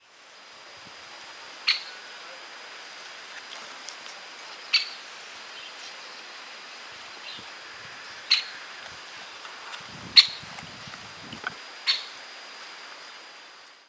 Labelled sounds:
Great Spotted Woodpecker (Dendrocopos major)
- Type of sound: call
- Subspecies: thanneri
- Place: Fataga (near San Bartolomé de Tirajana), Las Palmas, Canary Islands, Spain
- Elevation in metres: 420
- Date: 2004-09-02 14:00